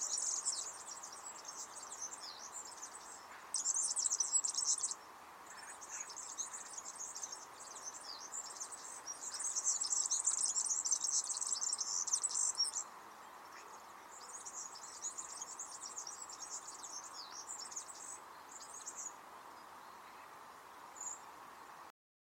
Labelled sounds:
European Serin (Serinus serinus)
- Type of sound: song